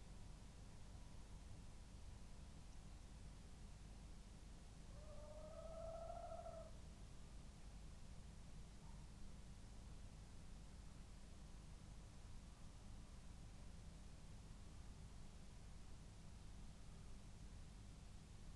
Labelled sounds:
Tawny Owl (Strix aluco)
- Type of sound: call